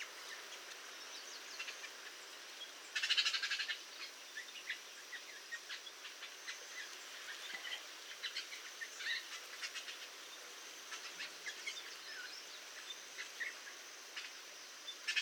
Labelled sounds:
Bullock's Oriole (Icterus bullockii)